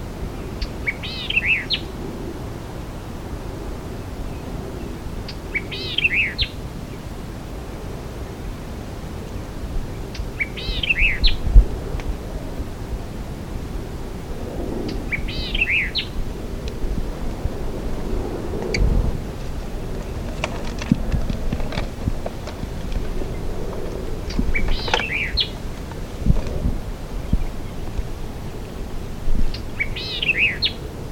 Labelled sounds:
White-eyed Vireo (Vireo griseus)
- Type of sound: song